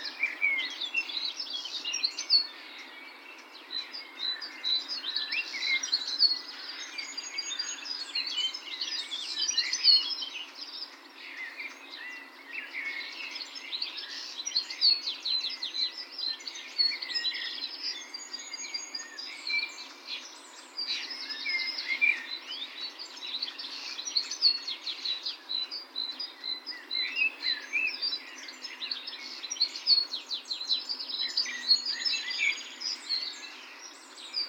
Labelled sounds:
European Goldfinch (Carduelis carduelis)